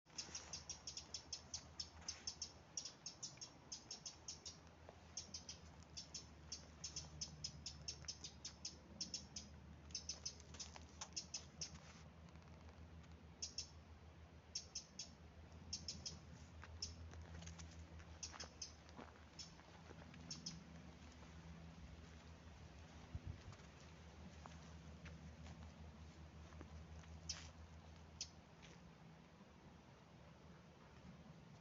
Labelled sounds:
Eurasian Wren (Troglodytes troglodytes)
- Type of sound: call
- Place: Arrondissement de Chartres (near Saint-Prest), Eure-et-Loir, Centre-Val de Loire, France
- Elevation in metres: 120
- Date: 2021-04-30 17:39